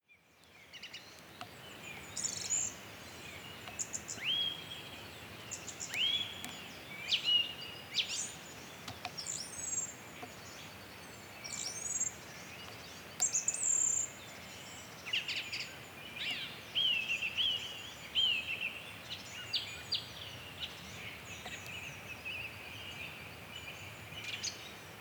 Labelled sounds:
Song Thrush (Turdus philomelos)
- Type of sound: song
- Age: adult
- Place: Naturpark Stromberg-Heuchelberg, Baden-Württemberg, Germany
- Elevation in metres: 280
- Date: 2020-03-01 17:20
- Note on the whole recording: Hidden in dense young growth (mostly deciduous). High-pass filter 75 Hz 48 dB, 400 Hz 6 dB